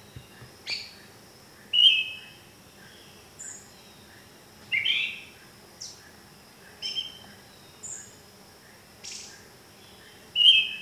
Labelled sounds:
Yellow-legged Thrush (Turdus flavipes)
- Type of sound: song